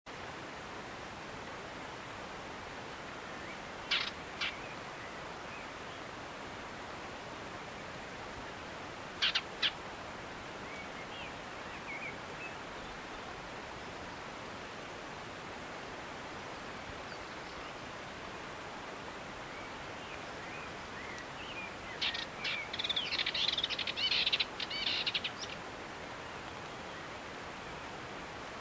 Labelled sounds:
Dartford Warbler (Curruca undata)
- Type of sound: call, song
- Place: ruta del agua, guillena, sevilla, andalucía, Spain
- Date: 2015-04-27